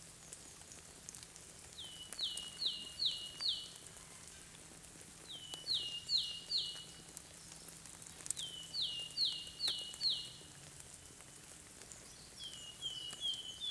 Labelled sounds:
Willow Tit (Poecile montanus)